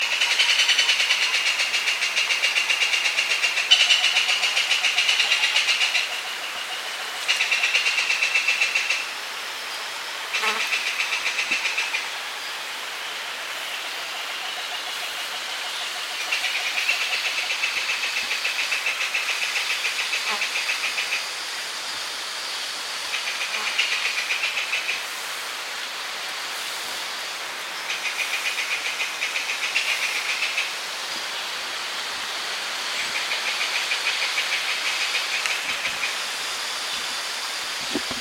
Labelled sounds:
Ringed Kingfisher (Megaceryle torquata)
- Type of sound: alarm call
- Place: Kourou, Guatemala, French Guiana
- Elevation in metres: 10
- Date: 2018-11-16 10:30